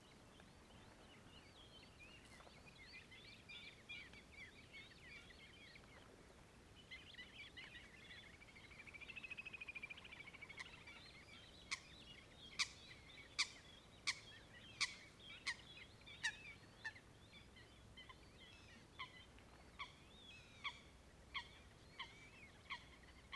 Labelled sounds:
Eurasian Coot (Fulica atra)
- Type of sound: call
- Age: adult, juvenile
- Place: Gmina Rydzyna (near Tarnowałąka), leszczyński, Wielkopolskie, Poland
- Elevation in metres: 80
- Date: 2021-07-19 13:58
- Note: Small gravel pit adjacent to coniferous forest. At least 5 adults with at least 10 pullus. Recorder Zoom H1n. No edit. The same birds as on XC664026